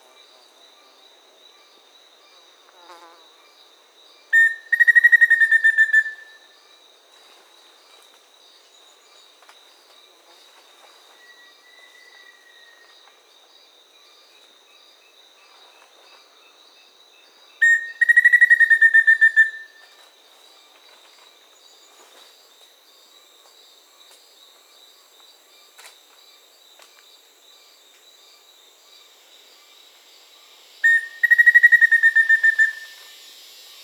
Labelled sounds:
Black-faced Antthrush (Formicarius analis)
- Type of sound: song